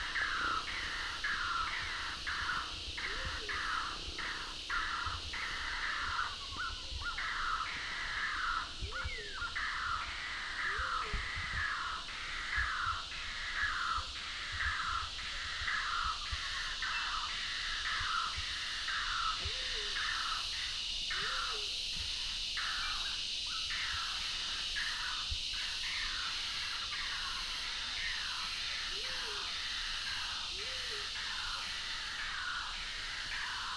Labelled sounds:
Plain Bush-hen (Amaurornis olivacea)
- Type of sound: song
- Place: Anda (near Guindulman), Bohol, Central Visayas, Philippines
- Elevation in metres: 140
- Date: 2023-05-12 07:30